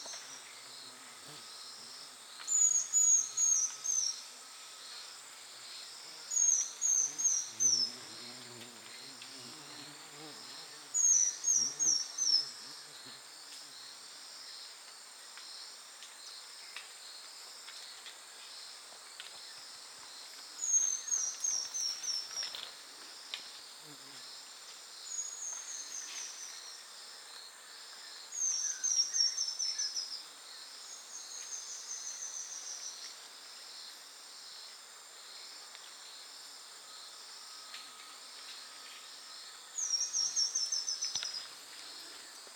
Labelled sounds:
White-eyed Stipplethroat (Epinecrophylla leucophthalma)
- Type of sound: song, subsong
- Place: Concessie Maderera, Nicolas Suarez, Departamento de Pando, Bolivia
- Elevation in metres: 320
- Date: 2021-10-10 18:00